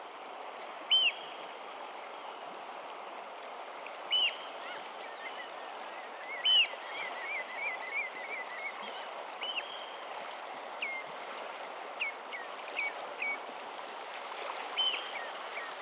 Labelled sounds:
Eurasian Oystercatcher (Haematopus ostralegus)
- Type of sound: flight call
- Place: Holmögadd, Västerbottens län, Sweden
- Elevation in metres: 0
- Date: 2018-05-19 05:00